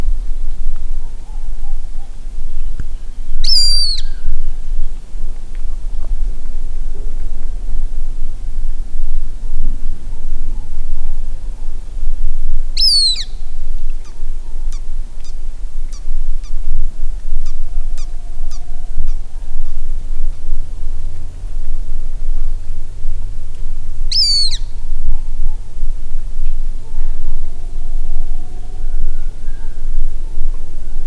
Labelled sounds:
White-rumped Hawk (Parabuteo leucorrhous)
- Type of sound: call
- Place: Manantial track, Cerro Blanco Reserve, 8km WSW Otavalo, Imbabura Province, Ecuador
- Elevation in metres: 3200
- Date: 2016-12-14 07:00
- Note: Individual was perched, drying out after a hard rain the previous night, spreading tail. Flew off after these vocalizations